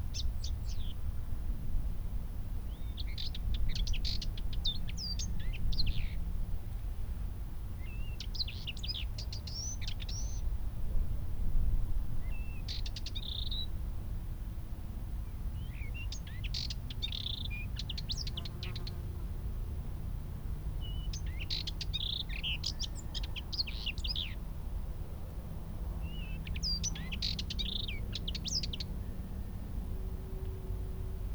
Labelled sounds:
Subalpine Warbler (Sylvia cantillans)